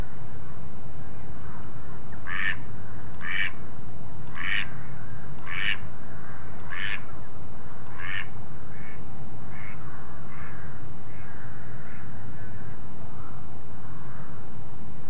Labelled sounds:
Mallard (Anas platyrhynchos)
- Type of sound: call
- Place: Ireland (near Cobh), Cork, County Cork, Ireland
- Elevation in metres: 30
- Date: 2021-03-13 9:00